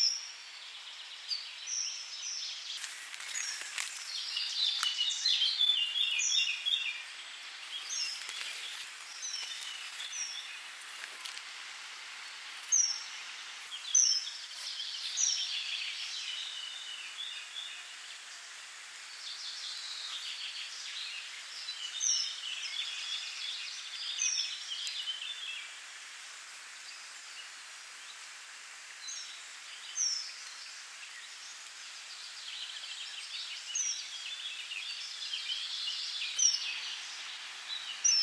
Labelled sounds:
Common Kingfisher (Alcedo atthis)